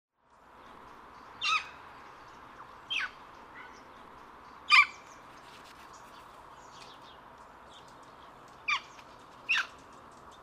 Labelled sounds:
Black-throated Magpie-Jay (Calocitta colliei)
- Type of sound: call
- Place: Berry Park, San Diego County, California, United States
- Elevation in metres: 20
- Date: 2018-01-01 09:47
- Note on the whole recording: a small population has persisted in the area for several decades